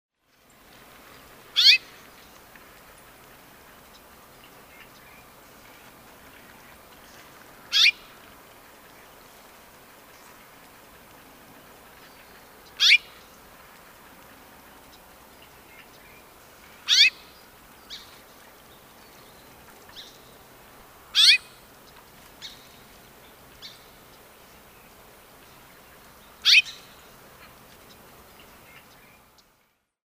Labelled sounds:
House Finch (Haemorhous mexicanus)
- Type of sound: call
- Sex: female
- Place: Otay Lakes, San Diego Co., California, United States
- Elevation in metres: 140
- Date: 2019-08-17 07:38
- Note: calls from a lone female